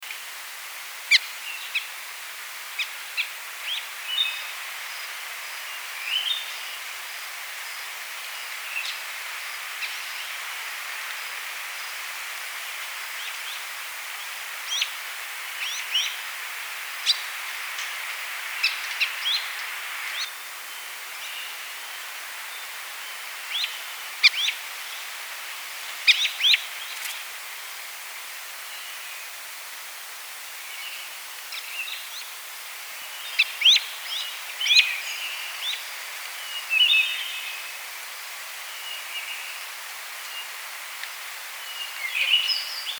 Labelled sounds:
Blue Swallow (Hirundo atrocaerulea)
- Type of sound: flight call
- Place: Chelinda Campground, Nyika National Park, Rumphi, Northern Region, Malawi
- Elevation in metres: 2300
- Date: 2015-12-01 19:06
- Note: Several birds feeding over the campsite and adjacent trees near dusk